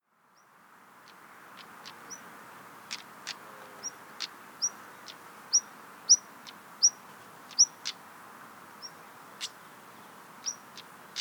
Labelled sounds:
European Stonechat (Saxicola rubicola)
- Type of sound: call
- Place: Alba-la-Romaine, Ardèche, Auvergne-Rhône-Alpes [Localisation communale], France
- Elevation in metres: 200
- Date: 2020-05-21 11:30